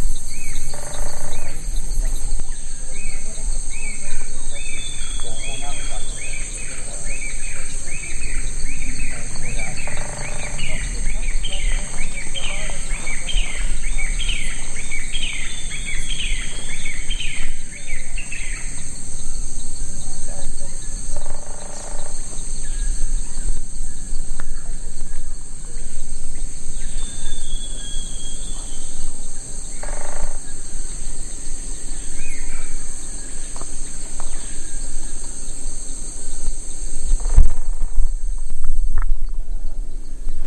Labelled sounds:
Black Nunbird (Monasa atra)
- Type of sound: song
- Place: Guyana Iwokrama Road, 15km SW Iwokrama International Center, Guyana
- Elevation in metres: 100
- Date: 2010-03-13 17:00